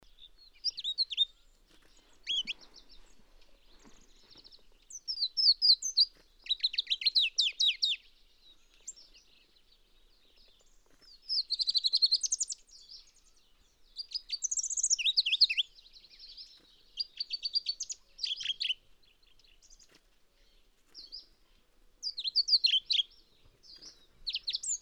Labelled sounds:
Pallas's Leaf Warbler (Phylloscopus proregulus)
- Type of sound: song
- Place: Erdenesant, Mongolia
- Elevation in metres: 1430
- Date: 2013-05-23 08:18